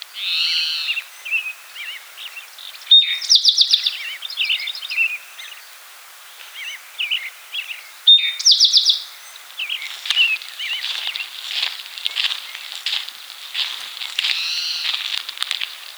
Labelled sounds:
Spotted Towhee (Pipilo maculatus)
- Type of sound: song
- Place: Zapata Ranch, Alamosa County, Colorado, United States
- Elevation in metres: 2400
- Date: 2016-05-31 04:55
- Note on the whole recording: Note how the species switches from a vaguely Eastern Towhee-like song to a "normal" Spotted Towhee-like song. This bird is likely the same individual as in XC307976 and XC307981